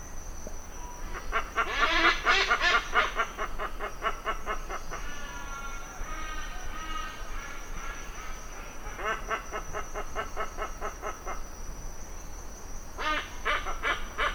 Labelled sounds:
Silvery-cheeked Hornbill (Bycanistes brevis)
- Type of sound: call